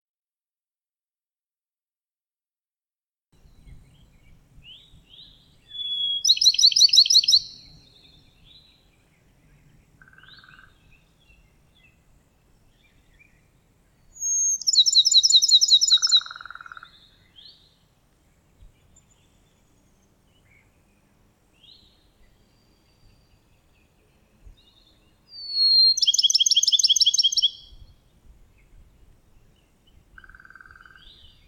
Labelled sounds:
Bachman's Sparrow (Peucaea aestivalis)
- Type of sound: song
- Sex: male
- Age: adult
- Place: Mayo, Lafayette County, Florida, United States
- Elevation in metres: 10
- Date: 2022-03-17 10:00
- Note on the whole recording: Bird sang from shoulder high perch about 25 feet from me. It was countersinging with another of the species which was quite far away, barely auduble to me. Sadly that bird was not captured in the recording. The bird was photographed, too. Three Seconds silence inserted at beginning and end of clip. Amplification and Noise Reduction in Audacity